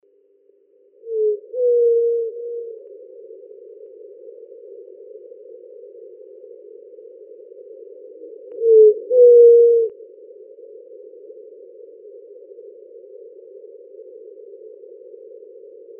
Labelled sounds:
White-tipped Dove (Leptotila verreauxi)
- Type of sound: song
- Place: Otamendi, Campana, Buenos Aires, Argentina
- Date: 2001-11-20